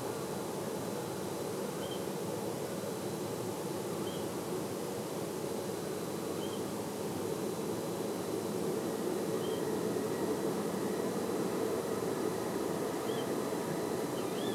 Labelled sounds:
Tawny Owl (Strix aluco)
- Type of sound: call